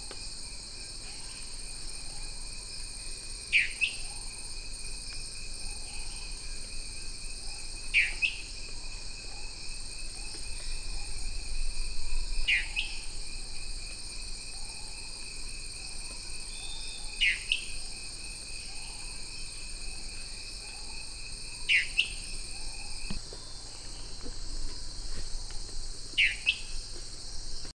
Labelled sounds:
Dwarf Tyrant-Manakin (Tyranneutes stolzmanni)
- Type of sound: song